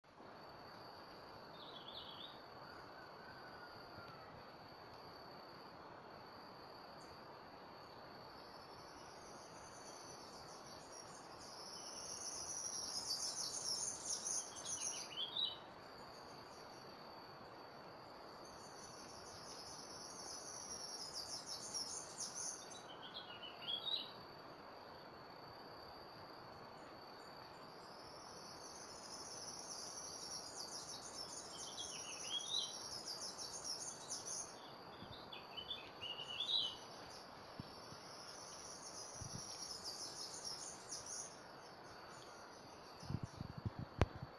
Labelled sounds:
Russet-crowned Warbler (Myiothlypis coronata)
- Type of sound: song
- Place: Salento, Quindío, Colombia
- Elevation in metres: 1800
- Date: 2018-12-02 11:00
- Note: tres individuos de M. coronata y dos B. triestratus forrageando entre matorrales poco densos